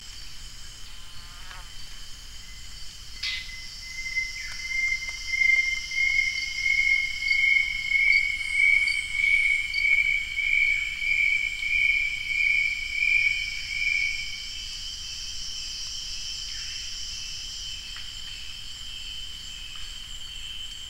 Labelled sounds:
Little Tinamou (Crypturellus soui)